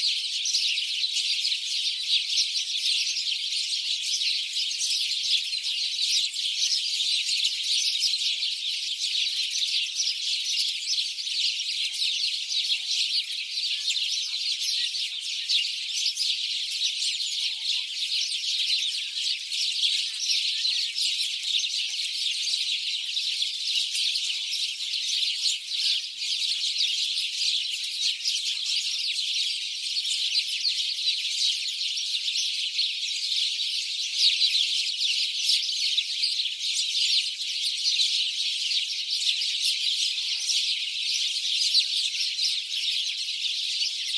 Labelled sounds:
House Sparrow (Passer domesticus)
- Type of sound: song